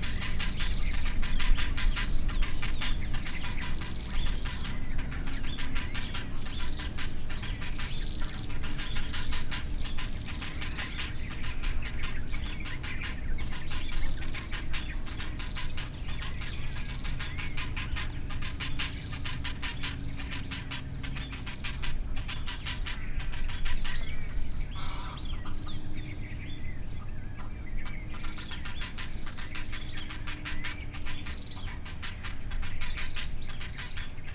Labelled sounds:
Grey Heron (Ardea cinerea)